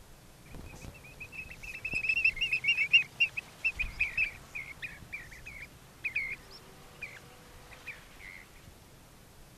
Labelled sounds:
Eurasian Dotterel (Charadrius morinellus)
- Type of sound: Calls during migration
- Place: Roccaforte Mondovì, Italy
- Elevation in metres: 2700
- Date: 2011-09-10 13:30